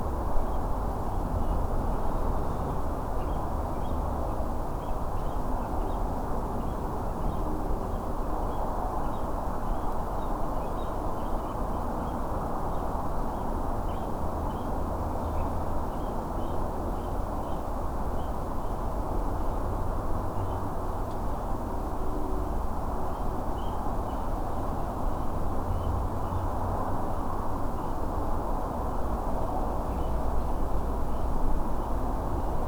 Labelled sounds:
Eurasian Oystercatcher (Haematopus ostralegus)
- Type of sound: nocturnal flight call
- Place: Great Britain (near Huddersfield), West Yorkshire, England, United Kingdom
- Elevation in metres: 150
- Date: 2021-03-20 20:36